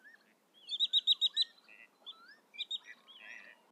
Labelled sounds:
Wood Sandpiper (Tringa glareola)
- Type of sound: call
- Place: Storkower Salzwiesen (near Storkow (Mark)), Brandenburg, Germany
- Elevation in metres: 40
- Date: 2020-04-22 04:43